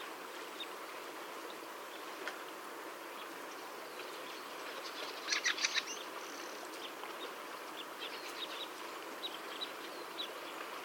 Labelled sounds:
Parrot Crossbill (Loxia pytyopsittacus)